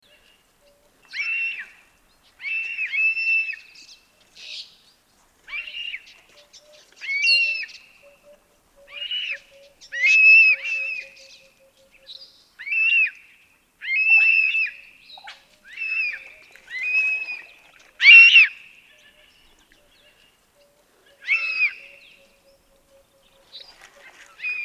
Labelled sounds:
African Hawk-Eagle (Aquila spilogaster)
- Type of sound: call
- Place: Sof Omar, Ethiopia
- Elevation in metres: 1200
- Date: 2015-01-01 08:45
- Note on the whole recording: calls from a pair of birds mobbing a Verreaux's Eagle, flying over a small canyon with dense riparian growth